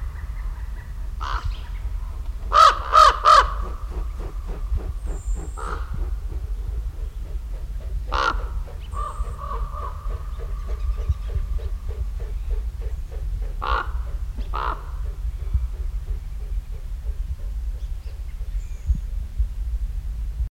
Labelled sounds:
Northern Raven (Corvus corax)
- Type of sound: flight call